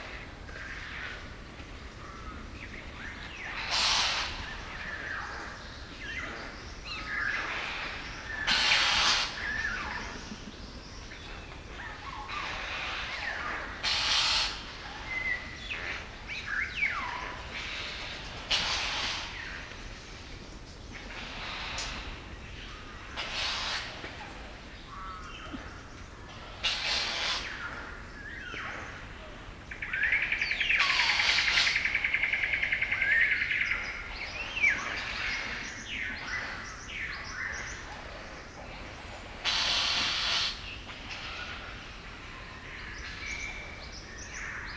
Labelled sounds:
Satin Bowerbird (Ptilonorhynchus violaceus)
- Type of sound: call